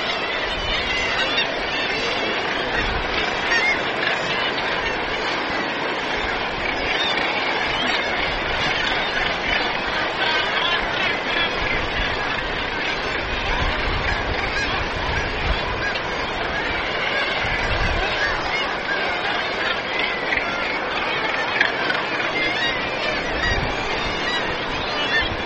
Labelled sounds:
Black-legged Kittiwake (Rissa tridactyla)
- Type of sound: call